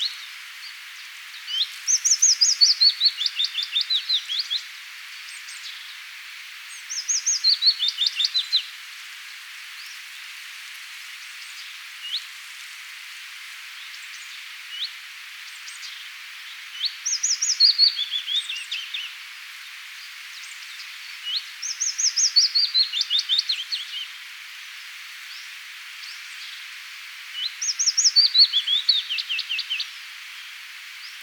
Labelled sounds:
Willow Warbler (Phylloscopus trochilus)